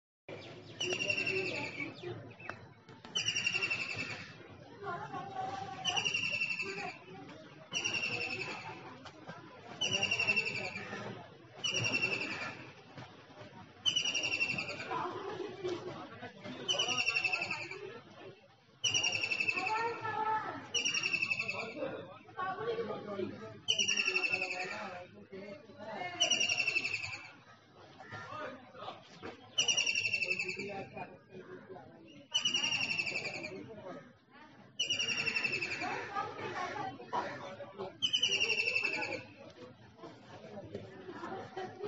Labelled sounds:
White-throated Kingfisher (Halcyon smyrnensis)
- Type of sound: call
- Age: adult
- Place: Kolkata, South 24 Parganas, West Bengal, India
- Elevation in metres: 10
- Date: 2020-03-10 14:00